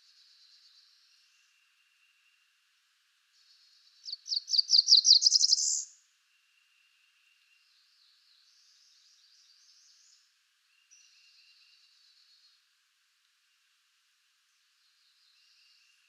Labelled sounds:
Cerulean Warbler (Setophaga cerulea)
- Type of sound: song